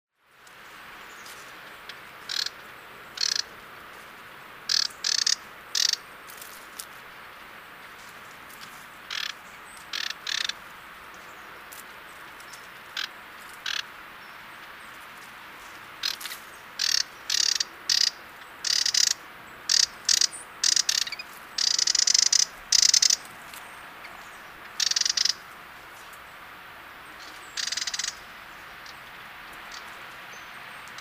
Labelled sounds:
Wrentit (Chamaea fasciata)
- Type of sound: call
- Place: Patrick Point State Park, Humboldt County, California, United States
- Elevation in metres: 70
- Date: 2017-01-27 10:07